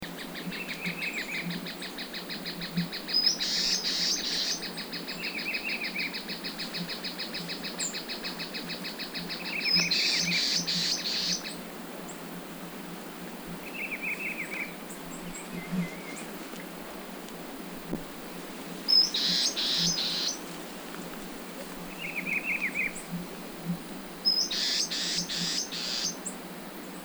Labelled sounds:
Rufous-tailed Antbird (Drymophila genei)
- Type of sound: song
- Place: Serra do Lopo, Extrema, Minas Gerais State, Brazil
- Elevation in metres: 1600
- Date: 2013-03-29 09:00